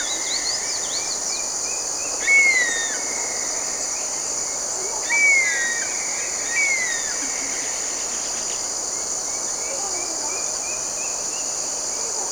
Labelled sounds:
Philippine Eagle (Pithecophaga jefferyi)
- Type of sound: call